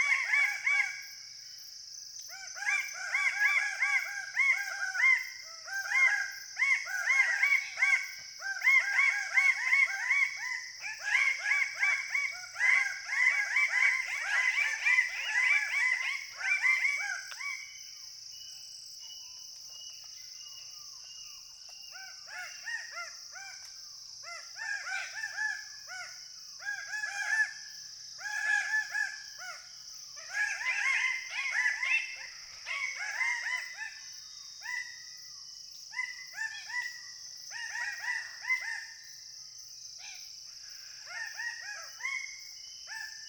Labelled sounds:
Red Bird-of-paradise (Paradisaea rubra)
- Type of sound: song